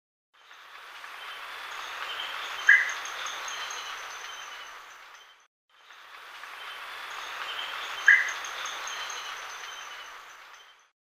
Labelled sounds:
Short-tailed Nighthawk (Lurocalis semitorquatus)
- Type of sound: flight call
- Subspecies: stonei
- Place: Esmeraldas: El Cristal Alto, Río Pachamama valley, Ecuador
- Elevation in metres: 1300